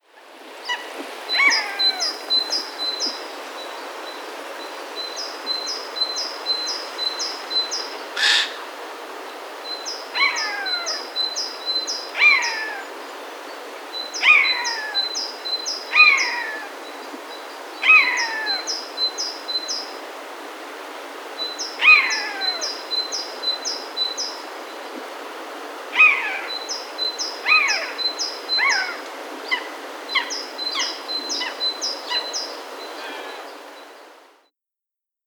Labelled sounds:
Eurasian Jay (Garrulus glandarius)
- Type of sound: call, imitation
- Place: Gmina Kobiór, pszczyński, śląskie, Poland
- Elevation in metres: 240
- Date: 2019-02-17 10:30
- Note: Mixed forest. High pass filter 250 Hz. ZOOM H1